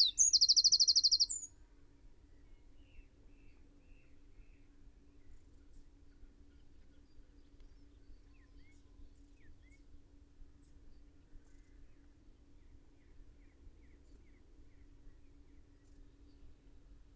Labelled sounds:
Eurasian Wren (Troglodytes troglodytes)
- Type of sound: song